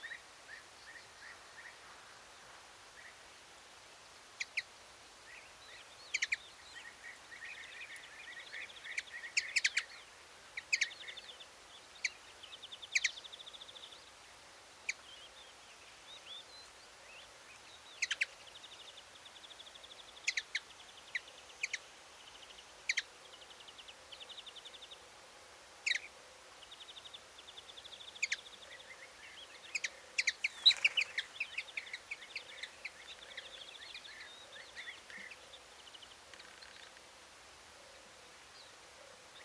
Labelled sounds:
Common Linnet (Linaria cannabina)